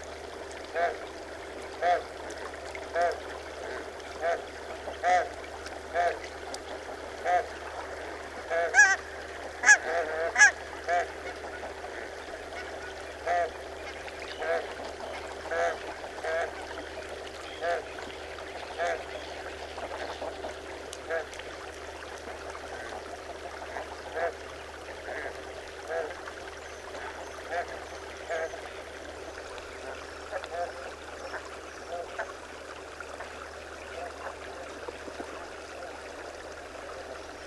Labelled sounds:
Barnacle Goose (Branta leucopsis)
- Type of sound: call